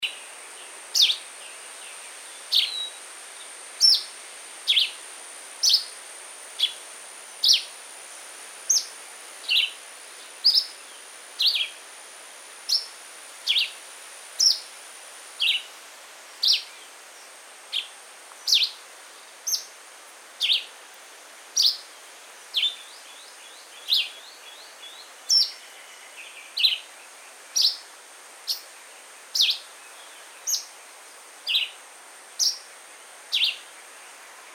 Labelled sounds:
Yellow-green Vireo (Vireo flavoviridis)
- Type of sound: song
- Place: 1 (near Grand Isle), Jefferson Parish, Louisiana, United States
- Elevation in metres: 0
- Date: 2015-06-12 07:30
- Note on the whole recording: Natural song from a vagrant bird on territory in a patch of 7m tall persimmon with an understory of bayberry and other shrubs. The singer was perched about 4-6m up below the canopy, and sang persistently